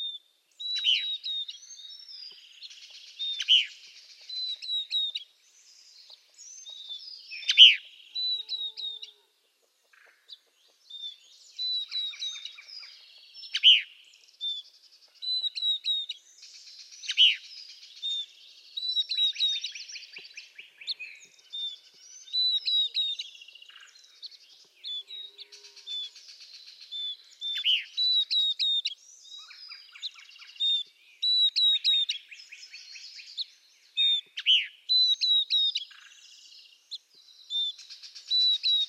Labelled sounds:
Northern Beardless Tyrannulet (Camptostoma imberbe)
- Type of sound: dawn song